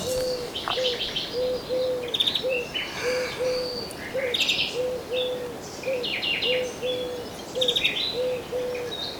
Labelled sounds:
Eurasian Collared Dove (Streptopelia decaocto)
- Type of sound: song
- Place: PN Ria Formosa, Lacém, Tavira, Faro, Portugal
- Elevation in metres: 10
- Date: 2020-05-05 19:53